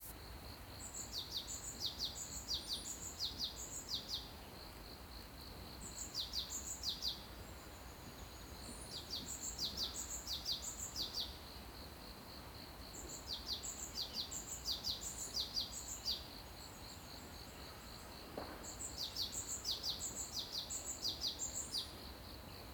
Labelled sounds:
Cinereous Tit (Parus cinereus)
- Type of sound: song
- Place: Fancun, Wanning, Hainan, China
- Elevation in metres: 20
- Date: 2024-02-11 09:30